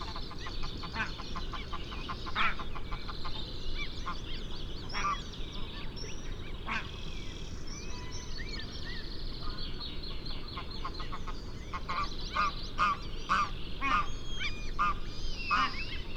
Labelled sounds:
Greylag Goose (Anser anser)
- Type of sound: call
- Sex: female, male
- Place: Dervaig, Argyll and Bute, United Kingdom
- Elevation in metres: 0
- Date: 2008-04-25 06:05
- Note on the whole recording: Greylag geese soundscape ... small flock ... unfiltered ... parabolic reflector